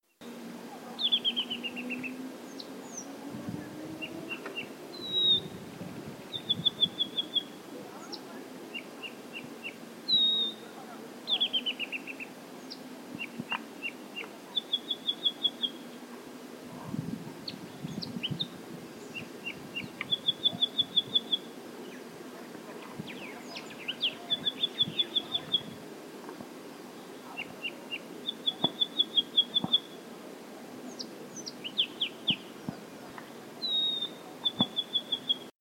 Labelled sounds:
Chestnut-vented Warbler (Curruca subcoerulea)
- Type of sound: call
- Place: Klerksdorp, Southern DC, North West, South Africa
- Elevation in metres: 1400
- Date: 2018-09-08 09:00
- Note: Recorded near Klerksdorp in thornveld. It is mimicking Brown-headed Kingfisher